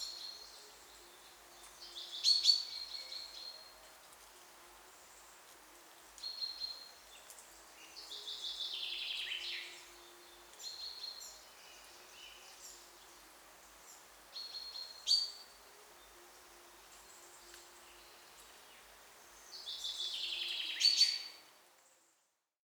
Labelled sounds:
Common Chaffinch (Fringilla coelebs)
- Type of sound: call